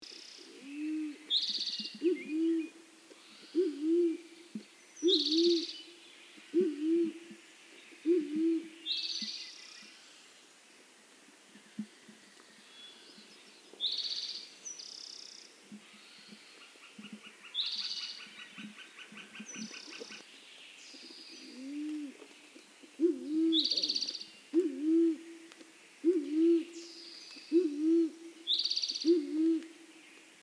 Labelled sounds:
Band-tailed Pigeon (Patagioenas fasciata)
- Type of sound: song
- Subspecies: fasciata
- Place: Reef Campground, Carr Canyon, Cochise Co., Arizona, United States
- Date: 2009-05-21 05:55